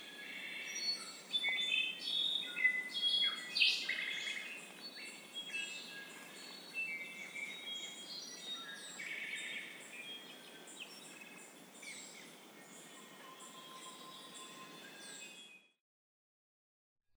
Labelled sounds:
Slate-colored Solitaire (Myadestes unicolor)
- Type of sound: song